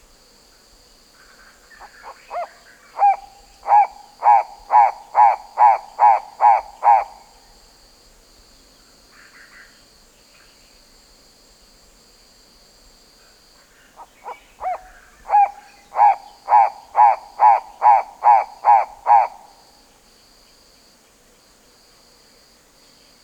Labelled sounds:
Fischer's Turaco (Tauraco fischeri)
- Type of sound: song